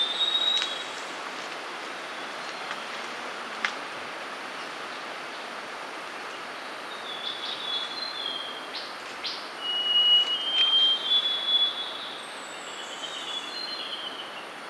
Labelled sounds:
Scaly-crowned Babbler (Malacopteron cinereum)